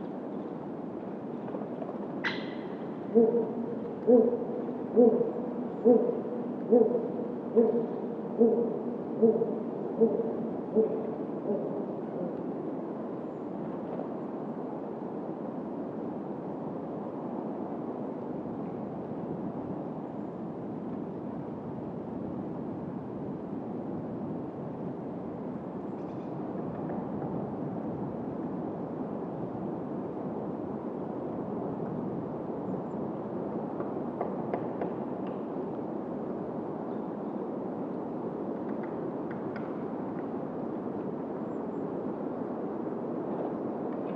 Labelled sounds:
Great Grey Owl (Strix nebulosa)
- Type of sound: song